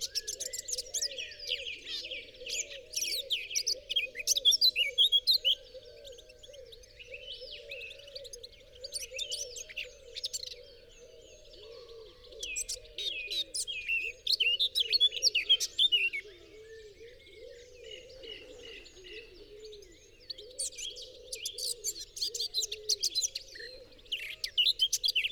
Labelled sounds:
Eurasian Blackcap (Sylvia atricapilla)
- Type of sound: song